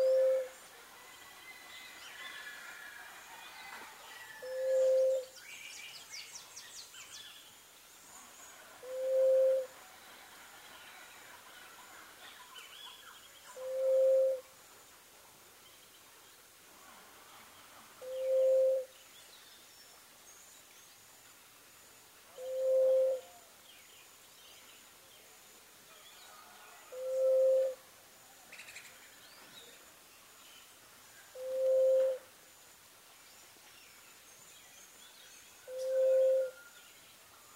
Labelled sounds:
Grey-fronted Dove (Leptotila rufaxilla)
- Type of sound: song